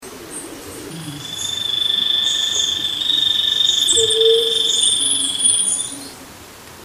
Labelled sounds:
Yellow-vented Woodpecker (Veniliornis dignus)
- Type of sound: song
- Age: adult
- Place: Mindo, Pichincha, Ecuador
- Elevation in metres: 2050
- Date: 2020-02-24 09:00